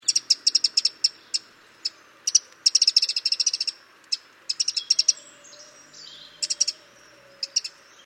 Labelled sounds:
Eurasian Wren (Troglodytes troglodytes)
- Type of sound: call
- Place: El Baix Llobregat (near Abrera), Barcelona, Catalunya, Spain
- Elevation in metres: 90
- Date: 2017-04-02 09:00